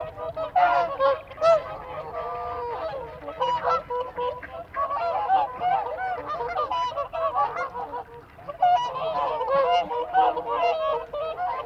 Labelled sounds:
Whooper Swan (Cygnus cygnus)
- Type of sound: call, flight call
- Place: Caerlaverock WWT, Dumfries and Galloway, Scotland, United Kingdom
- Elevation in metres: 10
- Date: 2017-12-09 17:00
- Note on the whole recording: pre-flight, take-off & flight calls, small flock; unmodified recording